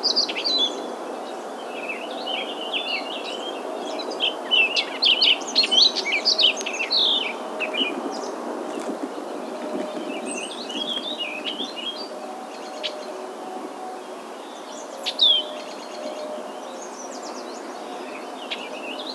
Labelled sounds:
Orchard Oriole (Icterus spurius)